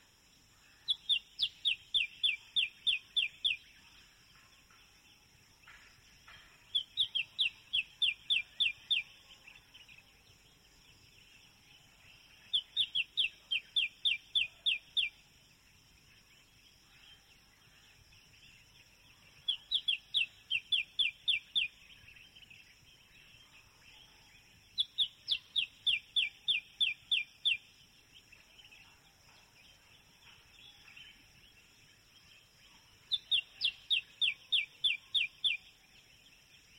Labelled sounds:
Splendid Sunbird (Cinnyris coccinigastrus)
- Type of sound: song
- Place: Lower Hill, University of Ghana, Legon, Ghana
- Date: 1974-10-27